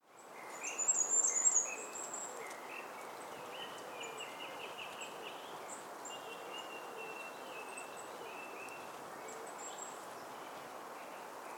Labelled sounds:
Goldcrest (Regulus regulus)
- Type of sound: song
- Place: Castillon-de-Larboust, Haute-Garonne, Occitanie, France
- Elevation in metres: 1300
- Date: 2021-03-28 09:30